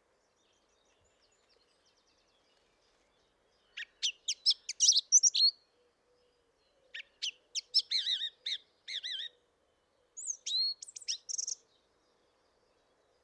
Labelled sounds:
Song Thrush (Turdus philomelos)